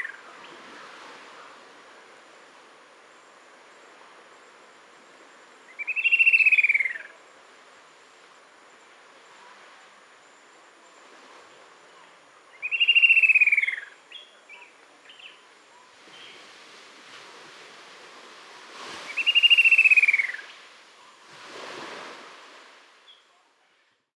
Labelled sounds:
Yellow-billed Kingfisher (Syma torotoro)
- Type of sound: call